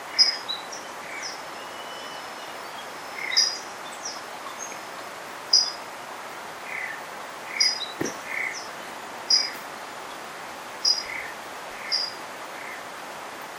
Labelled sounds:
Great Antshrike (Taraba major)
- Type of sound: song
- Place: Santa Rita do Novo Destino, Goiás, Chácara Jayrson, Brazil
- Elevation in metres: 500
- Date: 2022-05-01 7:39